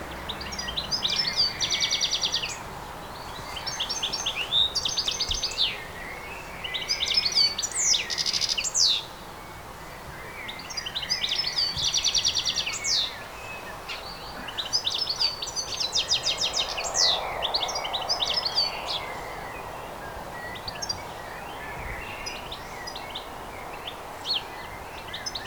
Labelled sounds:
European Goldfinch (Carduelis carduelis)
- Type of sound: song
- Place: Gedser, Danmarksgade, Denmark
- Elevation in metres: 8
- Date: 2016-06-28 10:16
- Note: Song from a perched bird (not seen) - towards end - flying away